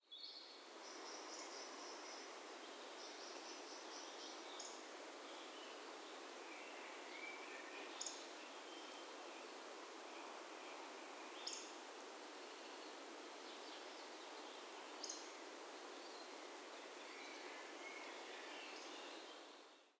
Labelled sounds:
Eurasian Woodcock (Scolopax rusticola)
- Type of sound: song
- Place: Gmina Wyry (near Wyry), mikołowski, śląskie, Poland
- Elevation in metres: 260
- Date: 2020-05-23 20:43